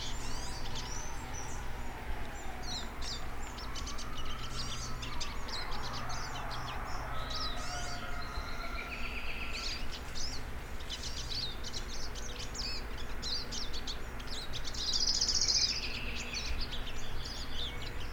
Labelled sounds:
Pine Siskin (Spinus pinus)
- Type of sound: song